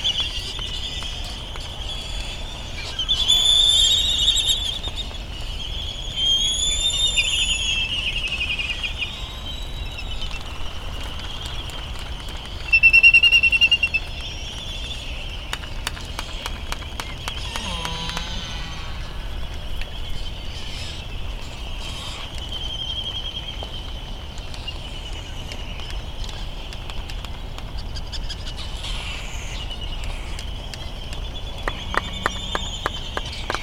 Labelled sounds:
Laysan Albatross (Phoebastria immutabilis)